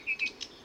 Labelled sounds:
Blyth's Reed Warbler (Acrocephalus dumetorum)
- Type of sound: alarm call, call, "trett" call
- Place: Tähtvere Parish, Tartu maakond, Estonia
- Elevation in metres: 30
- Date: 2020-07-04 22:00